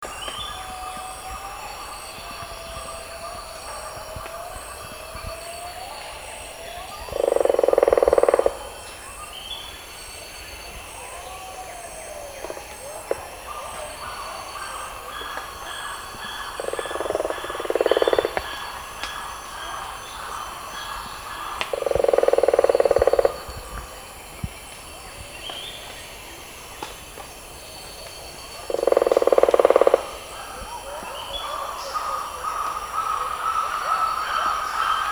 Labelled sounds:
Buff-necked Woodpecker (Meiglyptes tukki)
- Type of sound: drumming
- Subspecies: tukki
- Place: Sungai Sedim Forest Park, Malaysia
- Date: 2011-08-02
- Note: Male seen drumming, female nearby